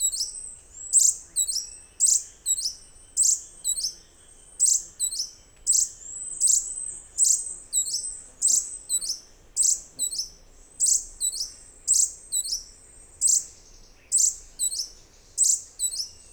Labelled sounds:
Great-billed Hermit (Phaethornis malaris)
- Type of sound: song